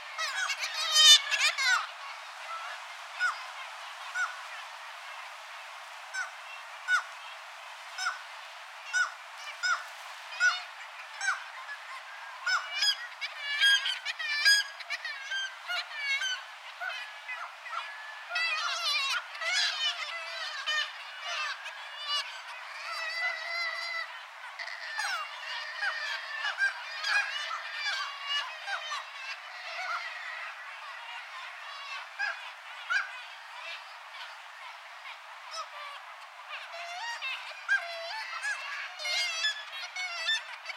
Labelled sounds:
Black-legged Kittiwake (Rissa tridactyla)
- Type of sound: call